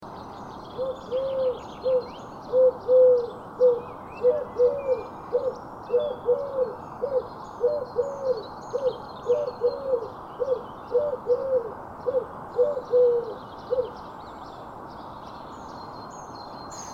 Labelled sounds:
Eurasian Collared Dove (Streptopelia decaocto)
- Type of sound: song
- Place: Thorpe Park, o/s Thorpe Park (near Chertsey), Surrey, England, United Kingdom
- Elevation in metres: 20
- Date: 2011-04-22 08:30